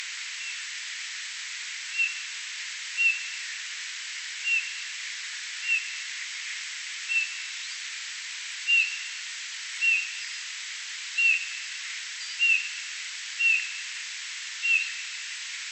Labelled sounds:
Eurasian Bullfinch (Pyrrhula pyrrhula)
- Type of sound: call
- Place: Augsburg, Haunstetten-Ost, Siebentischwald, Germany
- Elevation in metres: 500
- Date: 2015-12-29 15:00